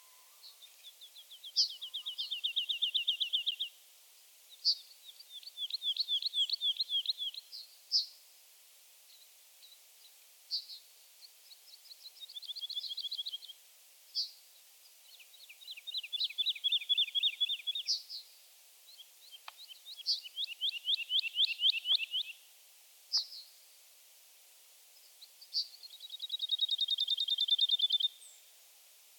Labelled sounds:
Woodlark (Lullula arborea)
- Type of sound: song
- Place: Jeziorsko, Gmina Warta (near Warta), Sieradz County, Łódzkie, Poland
- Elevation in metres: 120
- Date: 2020-03-08 13:10
- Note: sits on the wire